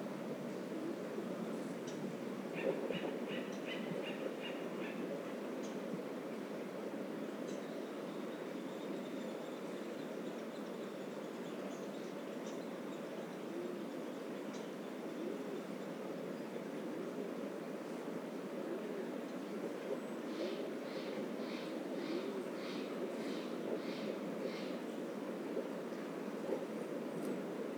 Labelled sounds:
Band-tailed Pigeon (Patagioenas fasciata)
- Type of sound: song